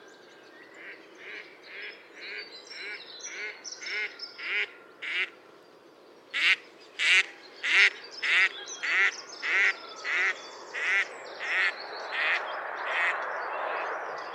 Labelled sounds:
Mallard (Anas platyrhynchos)
- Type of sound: flight call
- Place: Brunehaut, Hainaut, Wallonie, Belgium
- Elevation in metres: 20
- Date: 2021-04-28 11:11